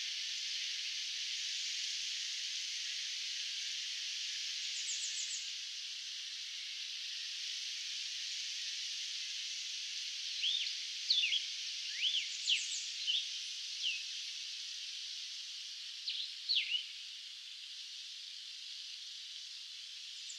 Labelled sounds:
Blue-headed Vireo (Vireo solitarius)
- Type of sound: song